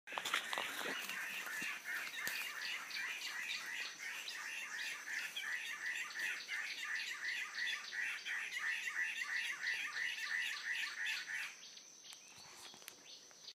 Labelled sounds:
Dusky Babbler (Turdoides tenebrosa)
- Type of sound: call
- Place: Murchison Falls National Park (near Sambiya Village), Masindi, Western Region, Uganda
- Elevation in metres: 600
- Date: 2015-01-05 08:30
- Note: Small flock of 3 birds in thick riverine vegetation